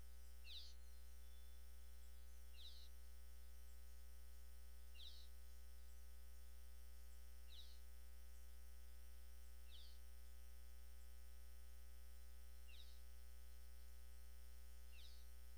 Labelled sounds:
Red-eyed Vireo (Vireo olivaceus)
- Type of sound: alarm call